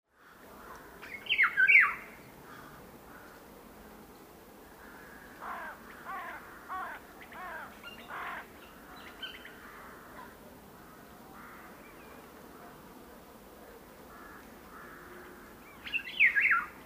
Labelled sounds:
Eurasian Golden Oriole (Oriolus oriolus)
- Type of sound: call, subsong
- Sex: male
- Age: adult
- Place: Kiskunhalas, Kiskunhalas District, Bács-Kiskun, Hungary
- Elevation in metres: 130
- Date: 2020-08-13 6:00